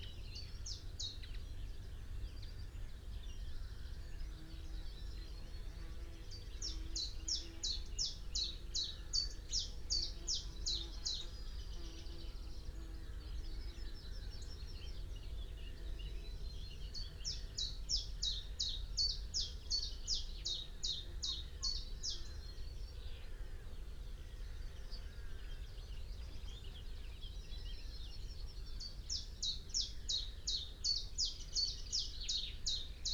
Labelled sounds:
Carrion Crow (Corvus corone)